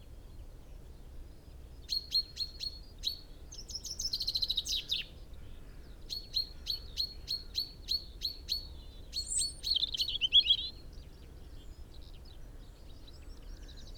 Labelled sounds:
European Robin (Erithacus rubecula)
- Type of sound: song